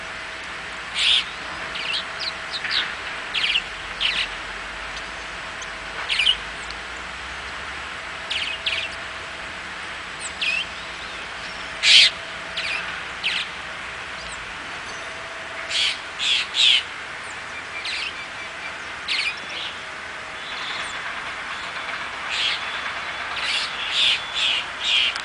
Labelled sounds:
Grey-breasted Martin (Progne chalybea)
- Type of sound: song
- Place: Vidal Ramos, Santa Catarina, Brazil
- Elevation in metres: 650
- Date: 2011-09-21 08:31